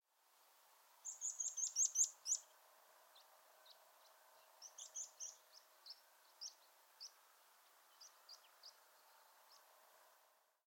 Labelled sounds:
Meadow Pipit (Anthus pratensis)
- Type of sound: flight call
- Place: Pensalvos e Parada de Monteiros (near Pensalves), Vila Pouca de Aguiar, Vila Real, Portugal
- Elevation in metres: 750
- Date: 2021-11-24 10:00